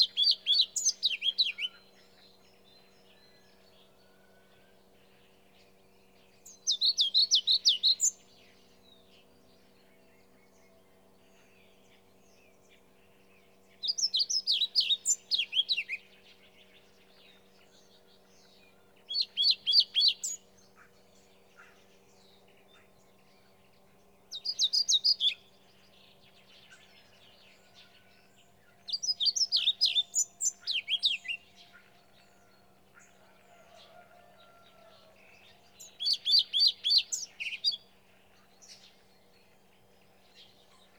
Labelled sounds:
European Pied Flycatcher (Ficedula hypoleuca)
- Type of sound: song